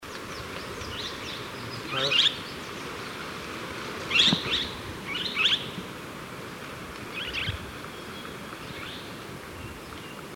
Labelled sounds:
Barred Parakeet (Bolborhynchus lineola)
- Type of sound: flight call
- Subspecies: tigrinus
- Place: Napo: pass of Cord. de los Guacamayos, Ecuador
- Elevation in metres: 2300
- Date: 1991-01-25